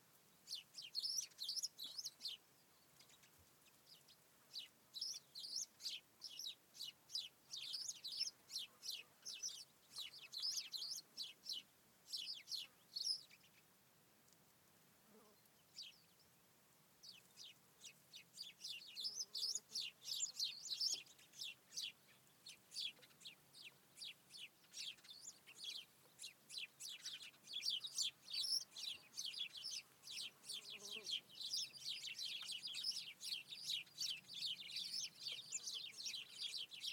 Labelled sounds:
Spanish Sparrow (Passer hispaniolensis)
- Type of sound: call
- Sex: female, male
- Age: adult
- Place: Isla de Lanzarote (near Mozaga), Las Palmas, Canary Islands, Spain
- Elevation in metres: 200
- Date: 2024-02-13 16:30